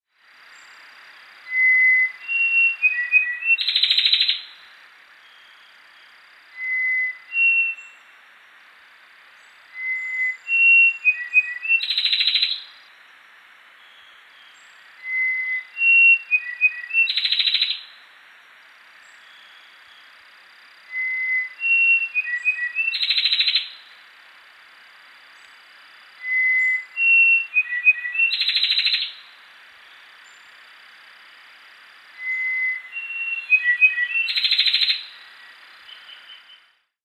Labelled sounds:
Chestnut-breasted Wren (Cyphorhinus thoracicus)
- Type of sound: song
- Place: Pozuzo area, Pasco, Peru
- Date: 2008-08-04 09:30
- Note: ID certainty 100%. (Archiv. tape 537 side A track 48 seq. A)